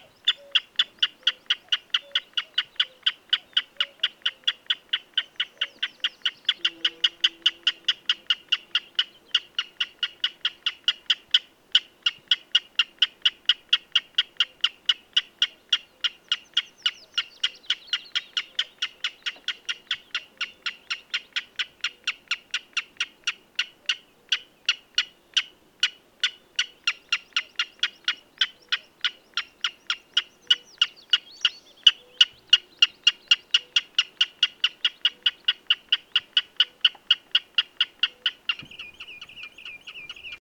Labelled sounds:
Spotted Redshank (Tringa erythropus)
- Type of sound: alarm call